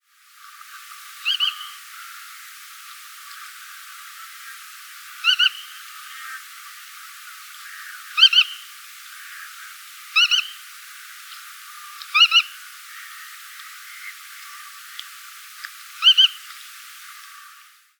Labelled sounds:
Bar-tailed Godwit (Limosa lapponica)
- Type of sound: flight call
- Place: Helmsand, Elpersbuettel, Dithmarschen, Germany
- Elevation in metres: 0
- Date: 2011-09-03 18:36
- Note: Sound trapped at the shore of the wadden sea